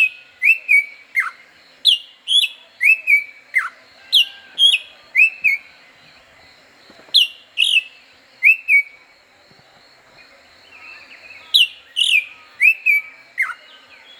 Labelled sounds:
Spotted Palm Thrush (Cichladusa guttata)
- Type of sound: song